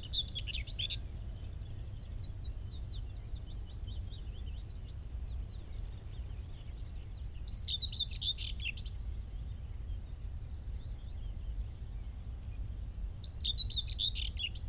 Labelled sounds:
Common Whitethroat (Curruca communis)